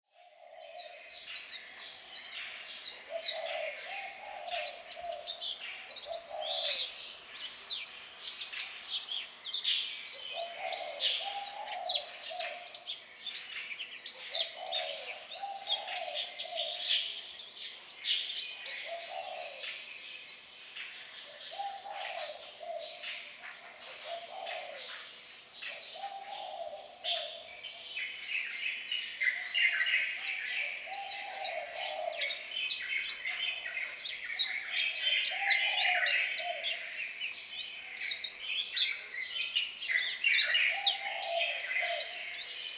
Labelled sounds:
Swinhoe's White-eye (Zosterops simplex)
- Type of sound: call, dawn song, imitation, song
- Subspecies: simplex
- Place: Tianlin Community, Shanghai, China
- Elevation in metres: 10
- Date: 2022-05-23 05:00
- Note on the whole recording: Mic: Rode VideoMic NTG Rec: Tascam DR-100mk3 coloratura whisper song and mimicry of: